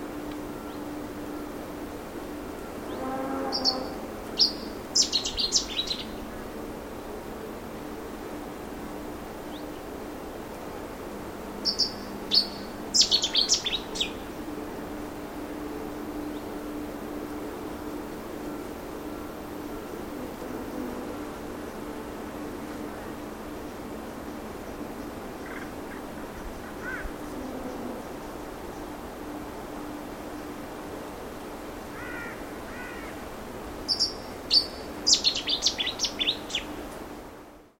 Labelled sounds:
Cetti's Warbler (Cettia cetti)
- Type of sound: song